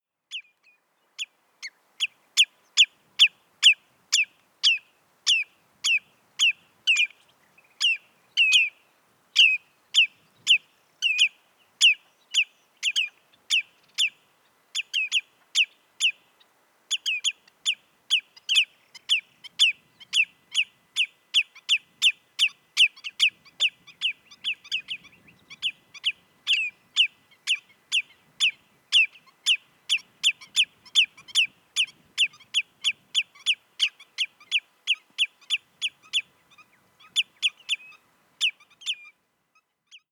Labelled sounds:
Common Redshank (Tringa totanus)
- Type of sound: alarm call
- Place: Arles, Bouches-du-Rhône, Provence-Alpes-Côte d'Azur, France
- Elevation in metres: 0
- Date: 2020-06-03 20:00